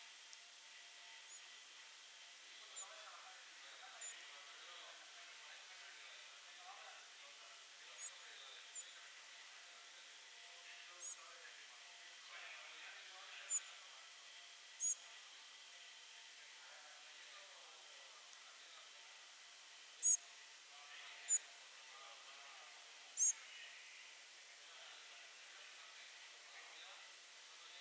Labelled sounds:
European Robin (Erithacus rubecula)
- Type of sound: nocturnal flight call
- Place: Plaça Vila VNG - Catalunya, Spain
- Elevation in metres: 20
- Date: 2022-10-27 02:40